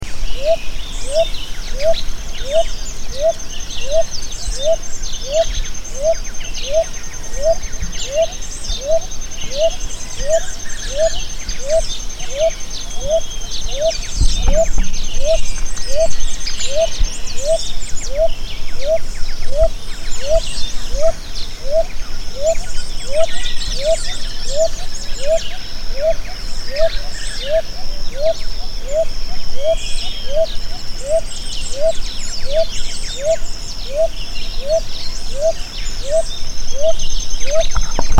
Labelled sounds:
Plain-breasted Ground Dove (Columbina minuta)
- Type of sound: call
- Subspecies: minuta
- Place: Bacia 112, Santarem, Brazil
- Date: 2010-01-31 06:54
- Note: Fruiticulture